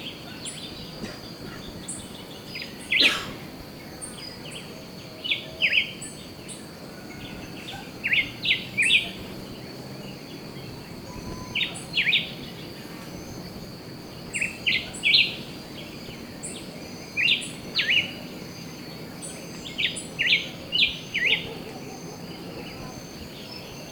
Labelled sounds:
Black-whiskered Vireo (Vireo altiloquus)
- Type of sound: song